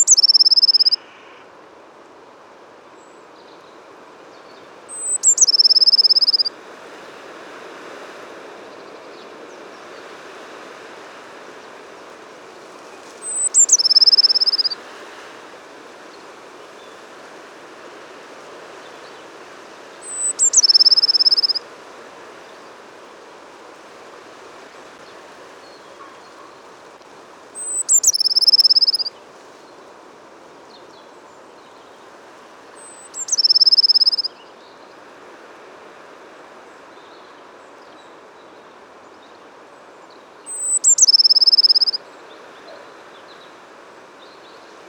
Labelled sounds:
Eurasian Blue Tit (Cyanistes caeruleus)
- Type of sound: song